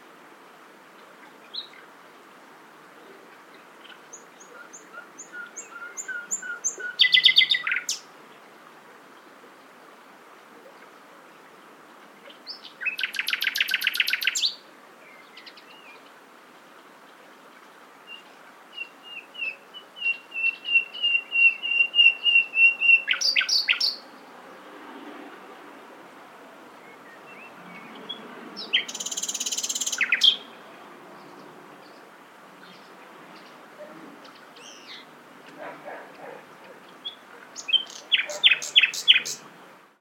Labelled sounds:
Common Nightingale (Luscinia megarhynchos)
- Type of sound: song